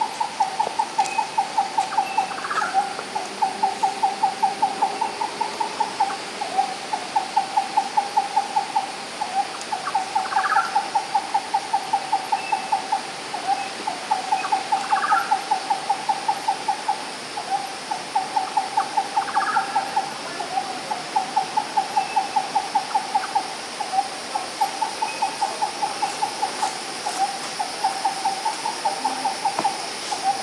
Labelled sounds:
Mountain Barbet (Psilopogon monticola)
- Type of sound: song
- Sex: male
- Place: Ranau District (near Kundasang), Bahagian Pantai Barat, Sabah, Malaysia
- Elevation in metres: 1700
- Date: 2022-08-09 11:25